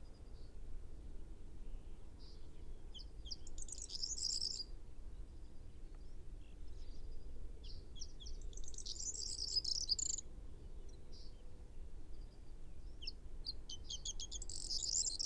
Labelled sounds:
Corn Bunting (Emberiza calandra)
- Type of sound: song